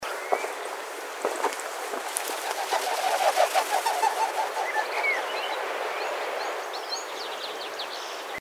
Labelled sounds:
New Zealand Pigeon (Hemiphaga novaeseelandiae)
- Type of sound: wing flaps
- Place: Akaroa, Canterbury, New Zealand
- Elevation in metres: 0
- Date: 2014-12-05 20:00
- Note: Wing sounds from a group that flushed from about 2m up in low trees with fruits along bayside path